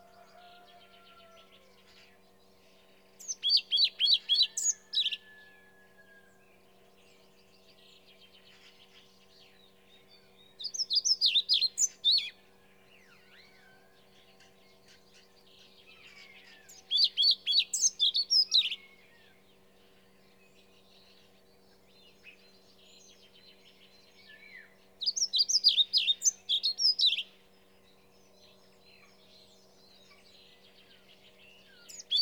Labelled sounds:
European Pied Flycatcher (Ficedula hypoleuca)
- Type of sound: song